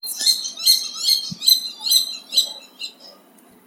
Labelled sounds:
Shikra (Accipiter badius)
- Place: Dankuni, Hooghly, West Bengal, India
- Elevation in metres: 10
- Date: 2020-03-25 09:30
- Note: Call during copulation